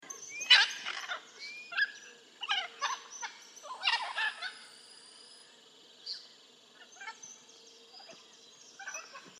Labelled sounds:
Blue-and-yellow Macaw (Ara ararauna)
- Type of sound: call
- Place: Laney Rickman Nature Reserve, Beni Department, Bolivia
- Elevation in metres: 150
- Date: 2021-11-09 07:50